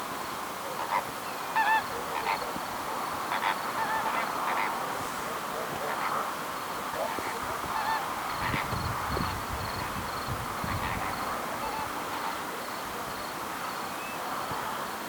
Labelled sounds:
Greater Flamingo (Phoenicopterus roseus)
- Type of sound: flight call
- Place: Cabanas de Tavira (near Cabanas), Tavira, Faro, Portugal
- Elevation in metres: 0
- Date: 2019-04-26 20:50